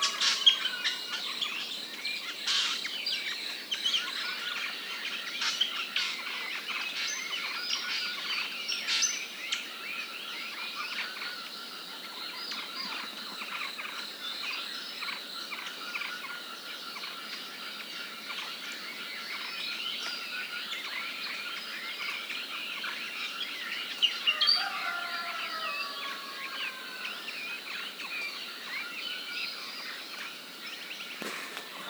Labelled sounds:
Hair-crested Drongo (Dicrurus hottentottus)
- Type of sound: song